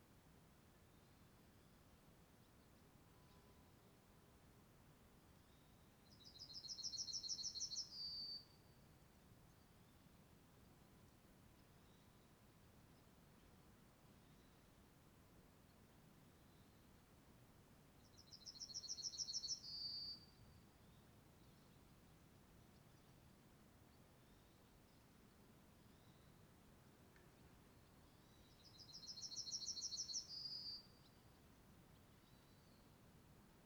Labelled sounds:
Yellowhammer (Emberiza citrinella)
- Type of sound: song